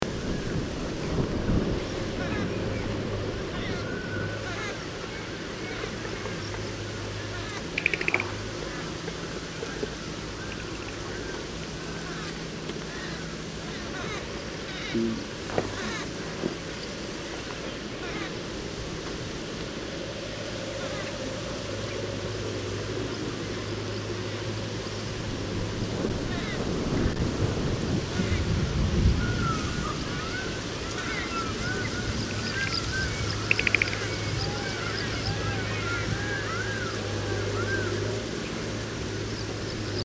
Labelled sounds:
Lesser Florican (Sypheotides indicus)
- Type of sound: flight call, song
- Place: Shokaliya village outskirts, Ajmer District, India
- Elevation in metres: 400
- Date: 2018-07-23 16:30